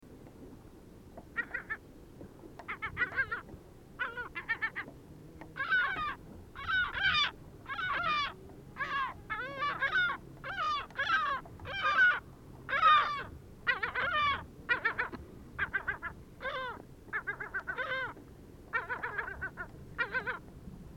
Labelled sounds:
Lesser Black-backed Gull (Larus fuscus)
- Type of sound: alarm calls of flying birds
- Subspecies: heuglini
- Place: N of town Noyabrsk, Yamalo-Nenetskiy Autonomous Okrug, Russia, Russian Federation
- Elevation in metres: 100
- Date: 2009-06-22 12:24
- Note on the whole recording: Bird seen. Regularly split as L. heuglini, Heuglin's Gull